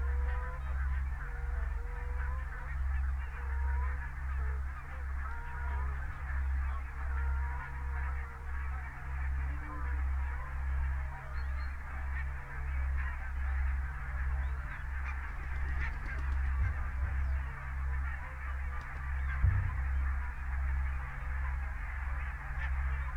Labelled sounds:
Barnacle Goose (Branta leucopsis)